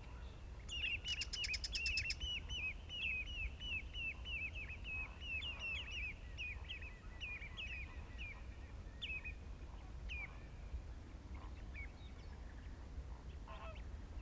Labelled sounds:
Common Redshank (Tringa totanus)
- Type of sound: alarm call